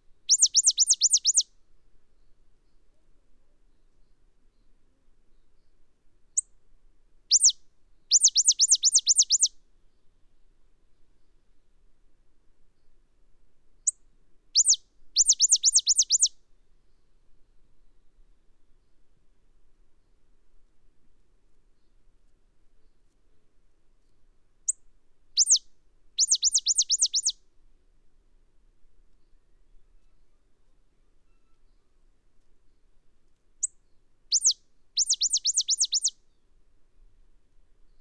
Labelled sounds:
Bridled Sparrow (Peucaea mystacalis)
- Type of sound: song